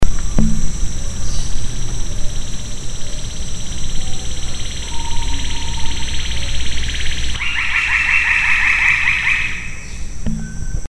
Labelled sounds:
Blue Jewel-babbler (Ptilorrhoa caerulescens)
- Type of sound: alarm call
- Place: Nimbokrang, Jayapura, Papua, Indonesia
- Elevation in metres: 50
- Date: 2017-07-15 08:00